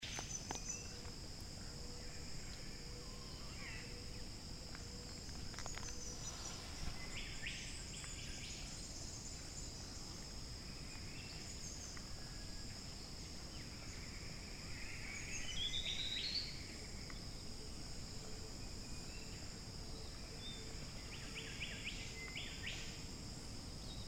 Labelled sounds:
Australian Golden Whistler (Pachycephala pectoralis)
- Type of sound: song
- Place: Danbulla, Tablelands Regional, Queensland, Australia
- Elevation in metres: 700
- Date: 2010-10-05 07:00
- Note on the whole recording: And many other birds in the background